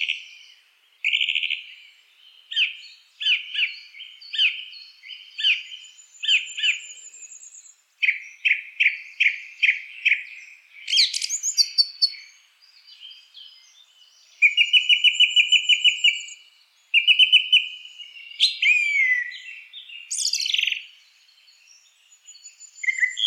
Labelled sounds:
Song Thrush (Turdus philomelos)
- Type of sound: song